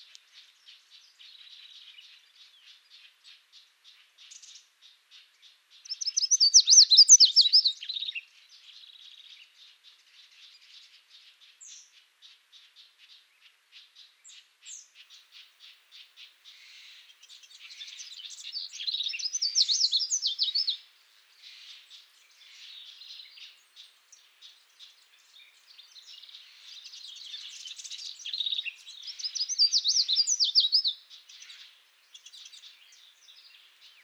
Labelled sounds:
Red-faced Warbler (Cardellina rubrifrons)
- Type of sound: song